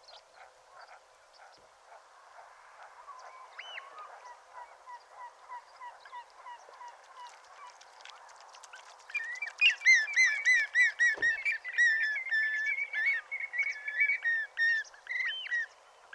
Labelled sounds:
Common Redshank (Tringa totanus)